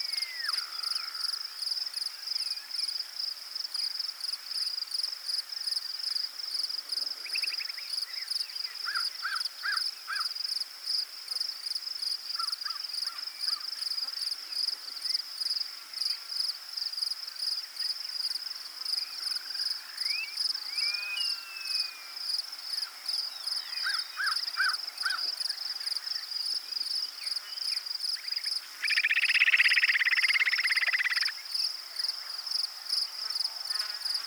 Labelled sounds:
Upland Sandpiper (Bartramia longicauda)